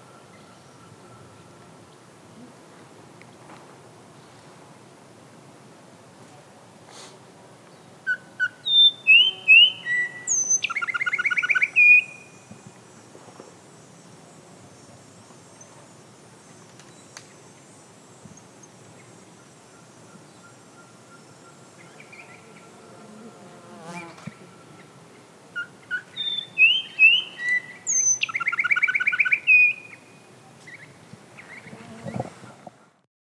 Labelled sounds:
Banded Wren (Thryophilus pleurostictus)
- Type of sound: song